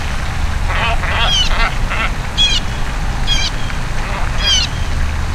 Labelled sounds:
Glossy Ibis (Plegadis falcinellus)
- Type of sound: flight call
- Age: adult
- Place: Venice Audubon Rookery Park, South Venice, Sarasota County, Florida, United States
- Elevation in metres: 0
- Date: 2024-03-04 16:00
- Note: Half a dozen flying off